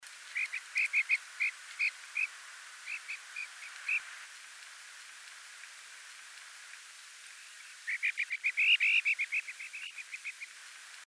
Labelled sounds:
Spike-heeled Lark (Chersomanes albofasciata)
- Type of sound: song
- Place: W of Brandvlei on R357 (approx location), Hantam Municipality, Namakwa, Northern Cape, South Africa
- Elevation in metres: 950
- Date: 2019-10-24 09:39